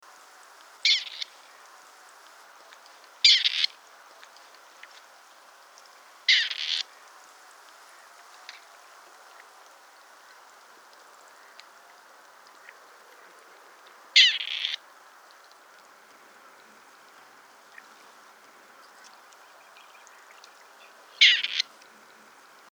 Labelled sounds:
Grey Partridge (Perdix perdix)
- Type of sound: song
- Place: Uitkerkse polders, Blankenberge, West-Vlaanderen, Belgium
- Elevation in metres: 0
- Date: 2020-03-04